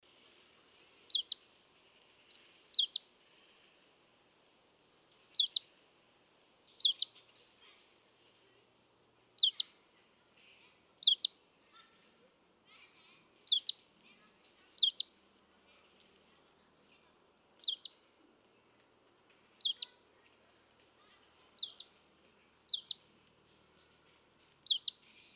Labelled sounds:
Hume's Leaf Warbler (Phylloscopus humei)
- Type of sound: call
- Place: Rozenbroeken, Gent, Oost-Vlaanderen, Belgium
- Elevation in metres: 10
- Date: 2023-01-21